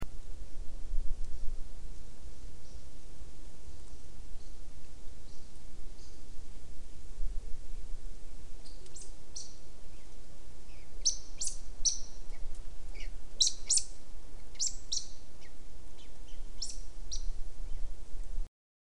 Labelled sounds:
Eurasian Woodcock (Scolopax rusticola)
- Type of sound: call, flight call
- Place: Les Ponts-de-Martel, Le Locle, Neuchâtel, Switzerland
- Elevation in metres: 1200
- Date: 2017-05-21 22:00